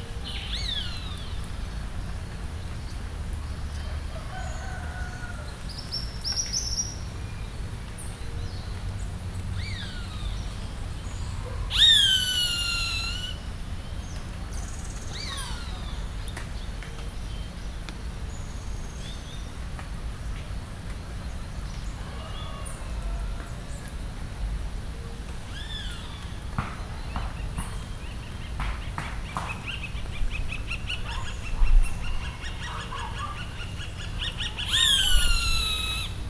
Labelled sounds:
Roadside Hawk (Rupornis magnirostris)
- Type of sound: song